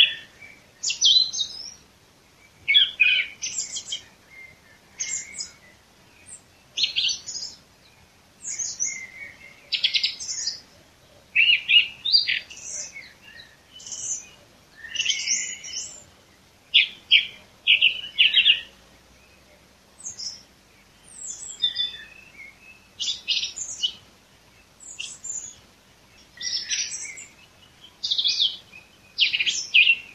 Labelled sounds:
Song Thrush (Turdus philomelos)